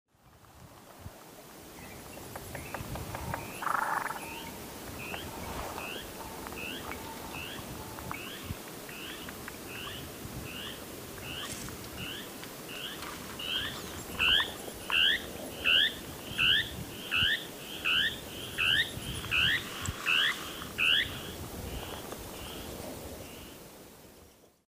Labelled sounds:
Dusky Tapaculo (Scytalopus fuscus)
- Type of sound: call
- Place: Estero el Arrayan-B, Chile
- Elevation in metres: 1180
- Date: 2007-09-01 10:00
- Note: Two individuals. Horse in background